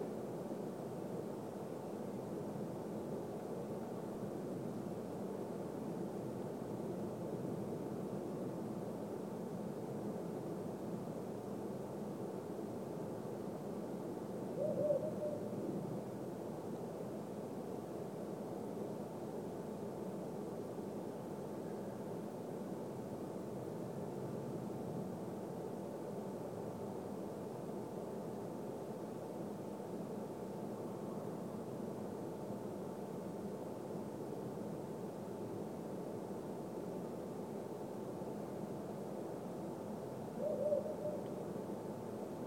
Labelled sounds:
Himalayan Owl (Strix nivicolum)
- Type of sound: song